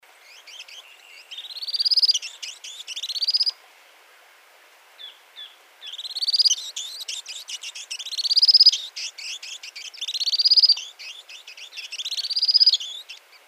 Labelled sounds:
White-chinned Thistletail (Asthenes fuliginosa)
- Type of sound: song
- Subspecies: plengei
- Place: Bosque Unchog, Huanuco, Peru
- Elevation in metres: 3500
- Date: 2009-12-12 09:00
- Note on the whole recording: natural agressive song; while giving this vocalization the bird was holding its wings out wide and fluttering them in time to the song